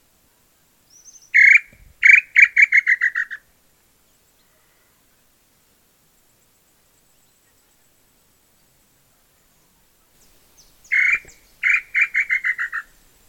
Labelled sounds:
Tataupa Tinamou (Crypturellus tataupa)
- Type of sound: song
- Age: adult
- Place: Córrego do Almoço, Colatina, Espírito Santo, Brazil
- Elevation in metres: 110
- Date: 2020-01-01 16:00
- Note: Eram duas aves que caminhavam pelo solo em uma área de vegetação aberta com arbustos espaçados. Gravação pouco modificada, com pequena amplificação e corte entre os dois cantos. O intervalo entre os dois cantos foi de cerca de 2 minutos